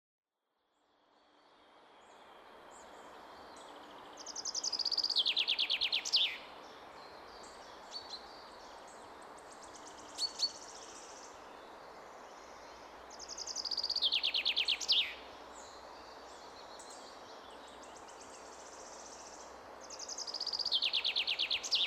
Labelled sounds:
Common Chaffinch (Fringilla coelebs)
- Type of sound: call, song
- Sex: male
- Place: Dojlidy Ponds, Białystok, Podlaskie Voivodeship, Poland
- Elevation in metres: 140
- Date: 2017-04-26 07:30
- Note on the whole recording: habitat: urban forest behaviour: response of a bird after playback experiment